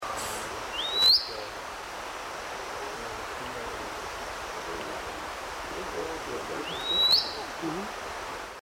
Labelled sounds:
Black-headed Whistler (Pachycephala monacha)
- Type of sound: song
- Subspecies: lugubris
- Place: "Ambua Lodge" area, Southern Highlands Province, Papua New Guinea
- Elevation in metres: 1880
- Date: 1996-08-12